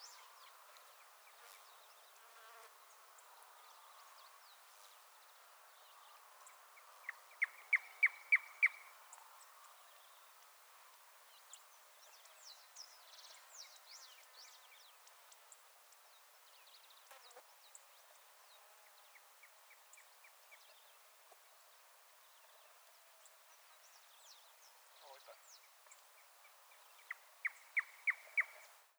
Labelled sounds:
Sandy Gallito (Teledromas fuscus)
- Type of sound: song